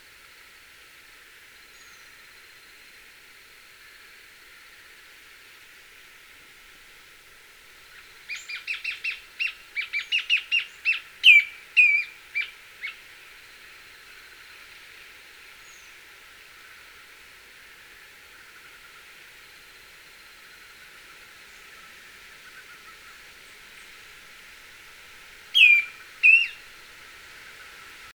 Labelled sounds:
Greenish Schiffornis (Schiffornis virescens)